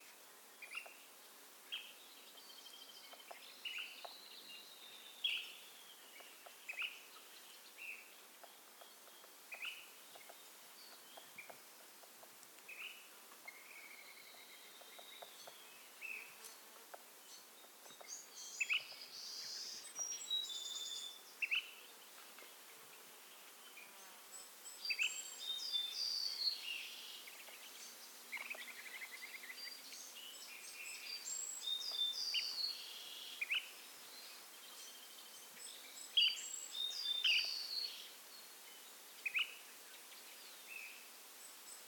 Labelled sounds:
Ash-throated Flycatcher (Myiarchus cinerascens)
- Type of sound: call
- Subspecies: cinerascens
- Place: Bill Williams River NWR, Arizona, United States
- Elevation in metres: 150
- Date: 2014-03-20 10:00